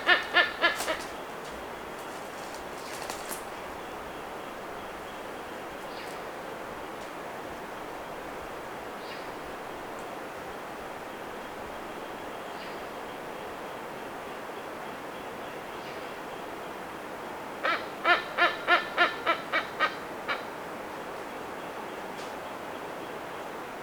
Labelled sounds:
Silvery-cheeked Hornbill (Bycanistes brevis)
- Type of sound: call